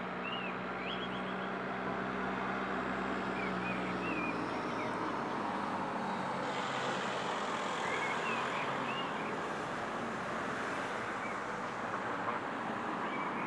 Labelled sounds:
Common Blackbird (Turdus merula)